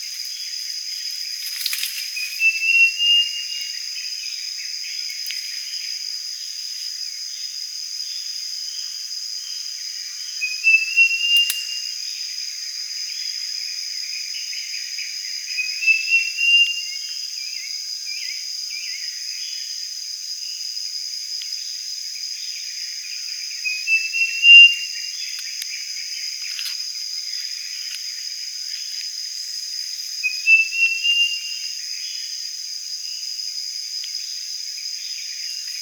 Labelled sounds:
Scaly-breasted Illadopsis (Illadopsis albipectus)
- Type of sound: song